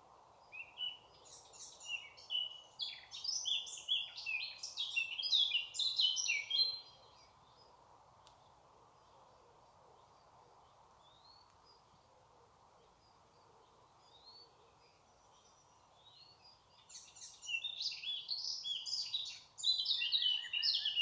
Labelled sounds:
Eurasian Blackcap (Sylvia atricapilla)
- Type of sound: song